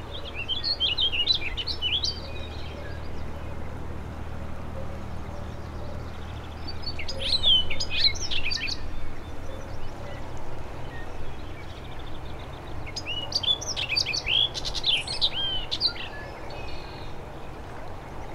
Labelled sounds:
Orchard Oriole (Icterus spurius)
- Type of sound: song